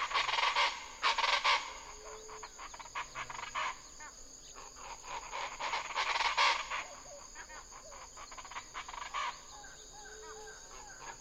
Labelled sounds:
West Mexican Chachalaca (Ortalis poliocephala)
- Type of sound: song